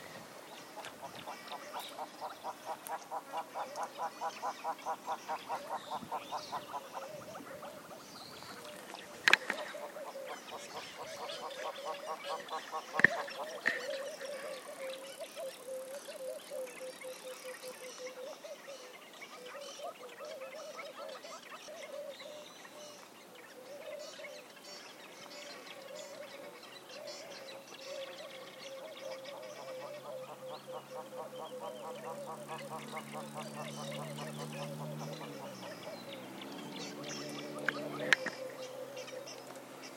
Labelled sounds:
Von der Decken's Hornbill (Tockus deckeni)
- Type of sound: call
- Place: Melka Ghebdu, Amhara, Ethiopia
- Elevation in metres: 1300
- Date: 2018-11-28 10:30